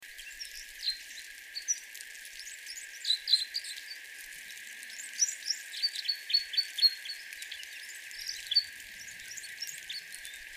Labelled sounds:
Red Crossbill (Loxia curvirostra)
- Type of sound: call, song
- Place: Nietupa Kolonia, Gmina Krynki, Podlaskie Voivodeship, Poland
- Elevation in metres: 150
- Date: 2014-01-31 10:30